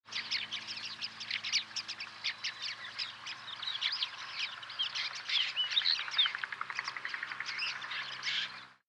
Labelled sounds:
Greater Short-toed Lark (Calandrella brachydactyla)
- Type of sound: call
- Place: Roopvas, India
- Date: 2019-04-07 16:30
- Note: Calls of a large flock of some 50 birds, mainly vocalizing when making short flights